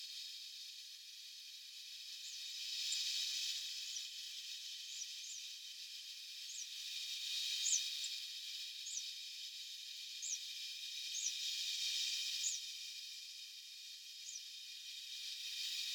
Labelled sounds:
Hawfinch (Coccothraustes coccothraustes)
- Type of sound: nocturnal flight call
- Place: Plaça Vila VNG - Catalunya, Spain
- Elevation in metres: 20
- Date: 2021-10-10 03:32